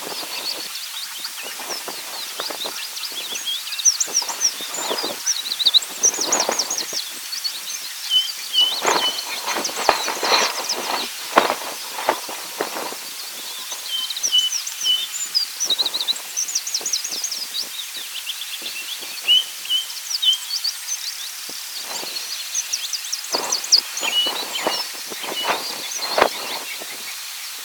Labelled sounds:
Ring Ouzel (Turdus torquatus)
- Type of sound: song